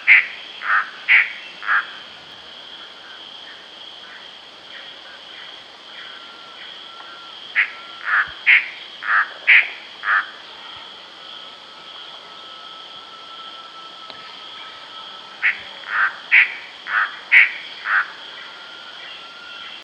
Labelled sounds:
Grey Antbird (Cercomacra cinerascens)
- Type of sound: song